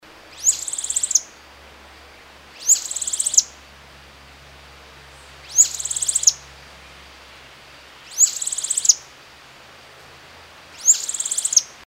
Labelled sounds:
Spot-crowned Euphonia (Euphonia imitans)
- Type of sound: song
- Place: Estación Biológica Las Cruces, San Vito de Coto Brus, Puntarenas, Costa Rica
- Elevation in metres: 1100
- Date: 2014-01-22 16:30